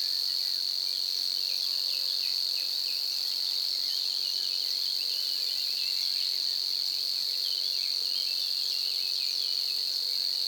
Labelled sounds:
Savi's Warbler (Locustella luscinioides)